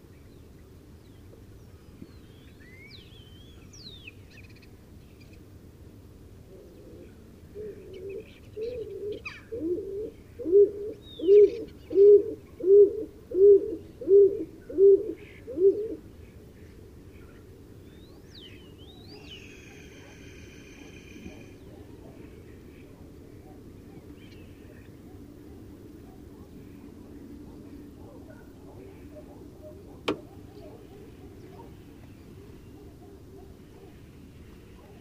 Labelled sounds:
Stock Dove (Columba oenas)
- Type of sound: song